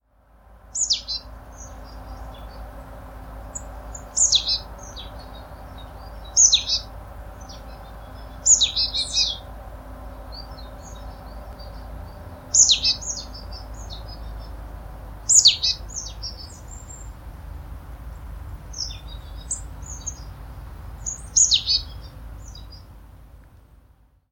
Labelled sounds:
Marsh Tit (Poecile palustris)
- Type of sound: call
- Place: Kemmerlang Flappach-West Ravensburg, Baden-Württemberg, Germany
- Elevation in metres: 550
- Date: 2016-09-03 09:30